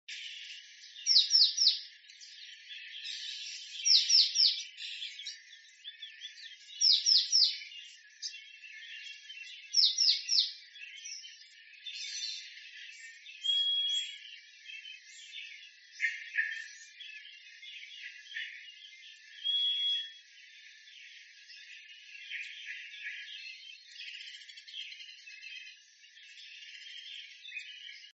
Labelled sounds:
Orange-bellied Euphonia (Euphonia xanthogaster)
- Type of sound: call, song
- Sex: male
- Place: Finca San Jorge, Morelia/Caquetá, Colombia
- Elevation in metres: 240
- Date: 2021-01-02 11:30